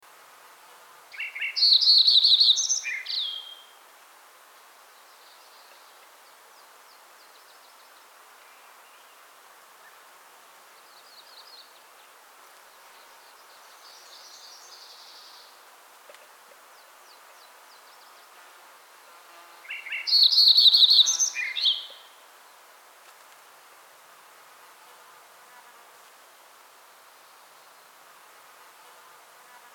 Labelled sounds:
Lincoln's Sparrow (Melospiza lincolnii)
- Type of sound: song
- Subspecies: lincolnii
- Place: Keenes Horse Camp/ Muddy Meadows Area, Skamania County, Washington, United States
- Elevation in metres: 1300
- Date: 2015-06-17 09:02